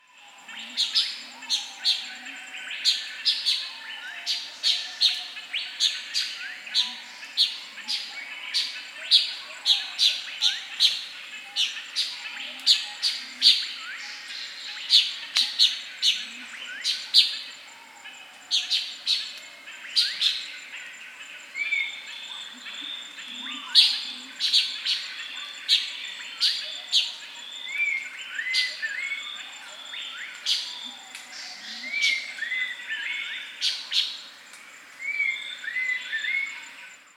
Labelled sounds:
Abbott's Babbler (Malacocincla abbotti)
- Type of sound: call, song
- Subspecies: olivacea
- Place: near Pha Kluay Mai Campground, Khao Yai National Park, Nakhon Ratchasima, Thailand
- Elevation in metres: 700
- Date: 2016-04-26 08:30
- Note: Mainly calls with a few song phrases towards end of cut